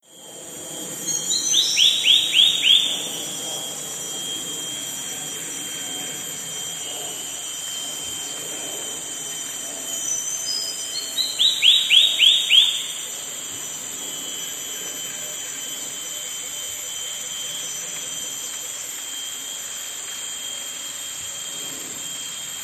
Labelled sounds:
Lesser Cuckooshrike (Lalage fimbriata)
- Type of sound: song
- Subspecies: culminata
- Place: Johor, Panti Forest Reserve, Bunker Trail, cKm5, Malaysia
- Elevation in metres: 50
- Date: 2019-05-26 10:30